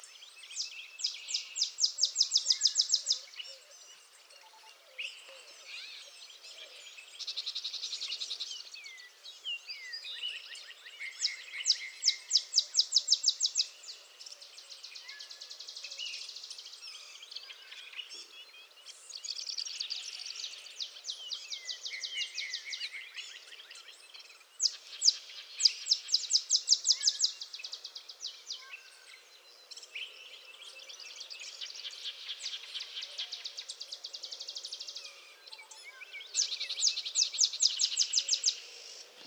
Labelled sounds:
Olive Sparrow (Arremonops rufivirgatus)
- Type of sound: song
- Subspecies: rufivirgatus
- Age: adult
- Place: Rocksprings, Edwards County, Texas, United States
- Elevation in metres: 550
- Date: 2020-07-04 07:46